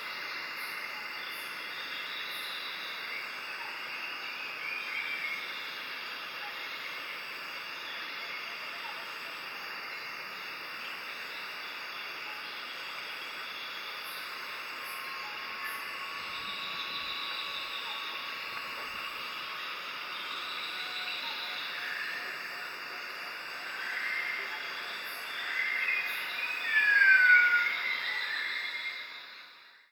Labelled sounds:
Sunda Frogmouth (Batrachostomus cornutus)
- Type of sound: call